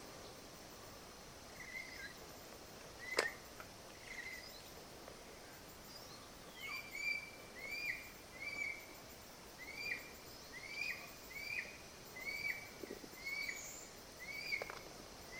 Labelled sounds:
Yellow-bibbed Lory (Lorius chlorocercus)
- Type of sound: call, flight call
- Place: Mt Austen, Guadalcanal, Solomon Islands
- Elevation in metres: 380
- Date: 2018-09-21 08:30
- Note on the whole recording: Quite vocal here today, I saw at least 8 birds; perched, then 2 more flew by calling